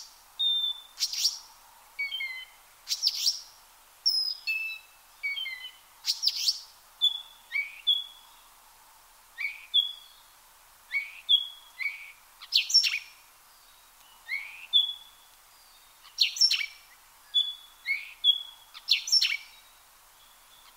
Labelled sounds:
Blyth's Reed Warbler (Acrocephalus dumetorum)